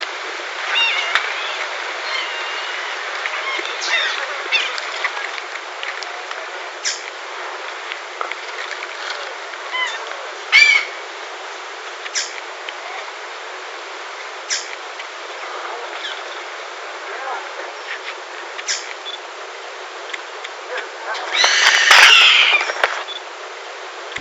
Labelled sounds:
Yellow-headed Caracara (Milvago chimachima)
- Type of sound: call
- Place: El Burro Orinoco, Venezuela
- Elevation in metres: 50
- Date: 2011-03-24 13:00